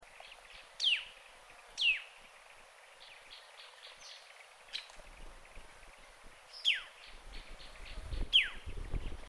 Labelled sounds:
Black-backed Puffback (Dryoscopus cubla)
- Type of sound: call
- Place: Nyeri, Kenya
- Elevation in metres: 1800
- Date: 2016-01-06 09:36